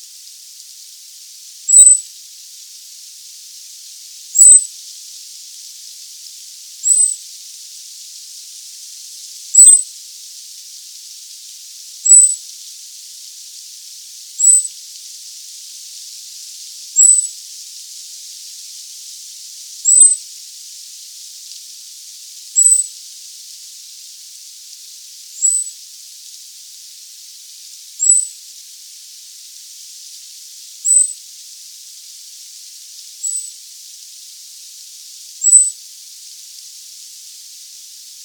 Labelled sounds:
Common Blackbird (Turdus merula)
- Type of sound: call